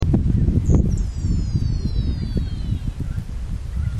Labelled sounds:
Yellowish Pipit (Anthus lutescens)
- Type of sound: song
- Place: Banhado do Maçarico, Rio Grande, Rio Grande do Sul, Brazil
- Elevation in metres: 7
- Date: 2011-10-23 14:00
- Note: After playback; in sandy grassland next to wetland